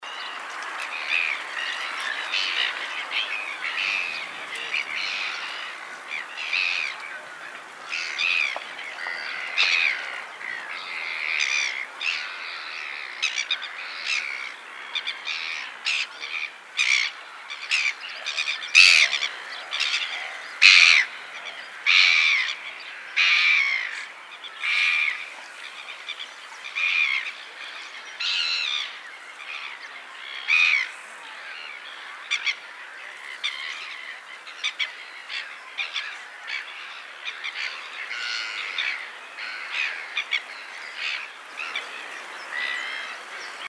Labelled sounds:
Silver Gull (Chroicocephalus novaehollandiae)
- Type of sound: call
- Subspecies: scopulinus
- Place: Oamaru, Waitaki District, Otago, New Zealand
- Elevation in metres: 60
- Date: 2015-11-15 13:30
- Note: Natural short and long calls from various individuals as they flew over a nesting colony of Phalacrocorax chalconotus